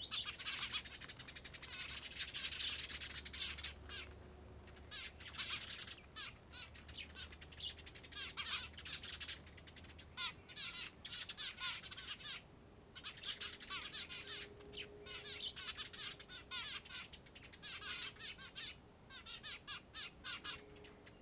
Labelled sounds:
Eurasian Tree Sparrow (Passer montanus)